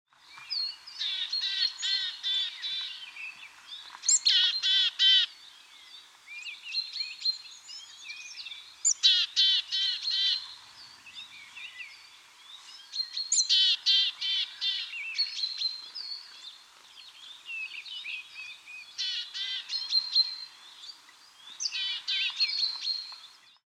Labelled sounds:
Willow Tit (Poecile montanus)
- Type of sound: song
- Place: Le Dévoluy, Hautes-Alpes, Provence-Alpes-Côte d'Azur, France
- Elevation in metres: 1000
- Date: 2011-05-17